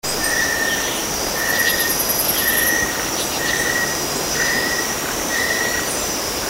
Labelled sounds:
Little Tinamou (Crypturellus soui)
- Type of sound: Call
- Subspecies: panamensis
- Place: La Marea, Darien, Panama
- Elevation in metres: 50
- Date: 2009-01-20